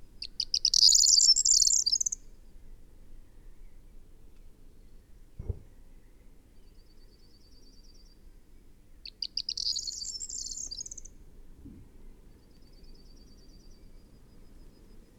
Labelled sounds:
Corn Bunting (Emberiza calandra)
- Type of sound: song